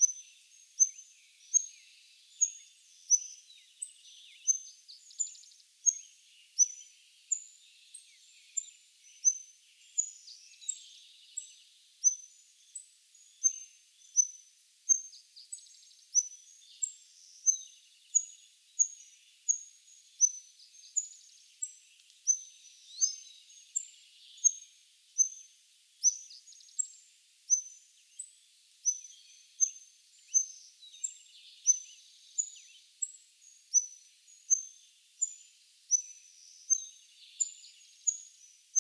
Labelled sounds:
Blue-throated Mountaingem (Lampornis clemenciae)
- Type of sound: song